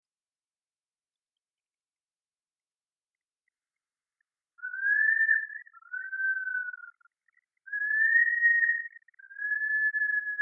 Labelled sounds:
Eastern Striolated Puffbird (Nystalus striolatus)
- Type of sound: song
- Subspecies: torridus
- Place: Floresta Ombrófila de Transição, Mata da Água Fria, Guaraí, Tocantins, Brazil
- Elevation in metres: 280
- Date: 2014-03-21 07:30